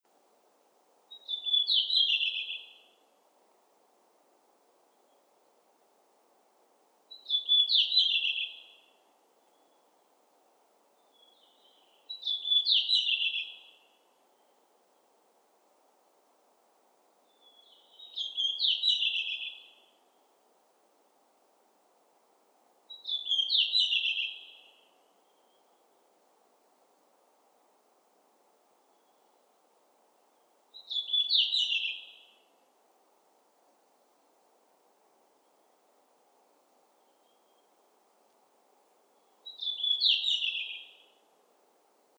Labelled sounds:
Red-flanked Bluetail (Tarsiger cyanurus)
- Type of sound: song
- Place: Mirnoye, Turukhansky District, Krasnoyarsk Krai, Russian Federation
- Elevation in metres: 20
- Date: 2017-06-03 23:30